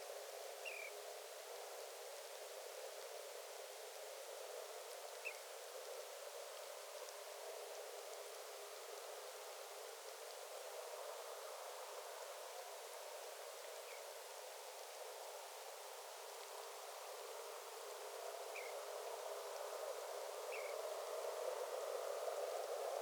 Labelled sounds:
Eurasian Dotterel (Charadrius morinellus)
- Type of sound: call